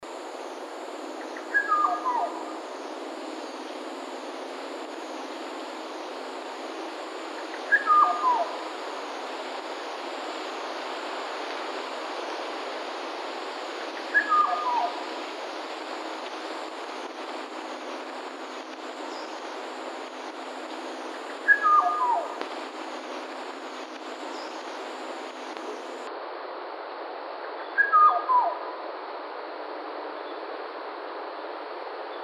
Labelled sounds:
Maroon Oriole (Oriolus traillii)
- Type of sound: song
- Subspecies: robinsoni
- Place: east of Ho Tuyen Lam Lake, Dalat Plateau, Lam Ha District, Lâm Đồng, Vietnam
- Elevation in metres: 1500
- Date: 2014-03-10 13:04
- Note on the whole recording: Two cuts joined together of the same individual, presumably a male